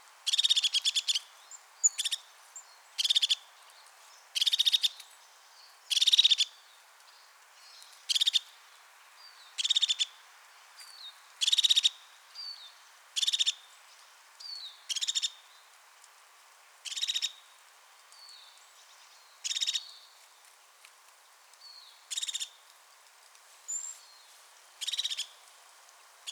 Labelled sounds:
European Crested Tit (Lophophanes cristatus)
- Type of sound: song